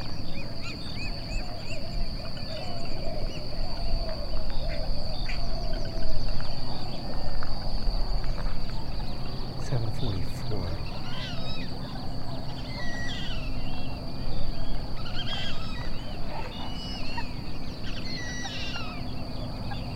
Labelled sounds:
West Indian Whistling Duck (Dendrocygna arborea)
- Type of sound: call